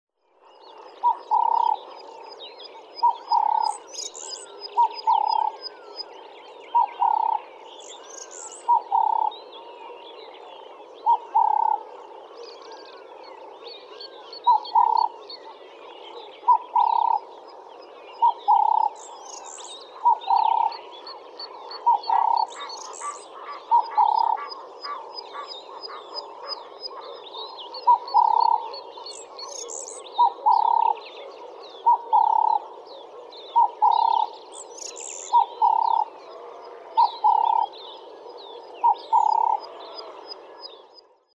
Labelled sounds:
Ring-necked Dove (Streptopelia capicola)
- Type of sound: song
- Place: South of Swellendam, Western Cape, South Africa
- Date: 2017-09-27 07:30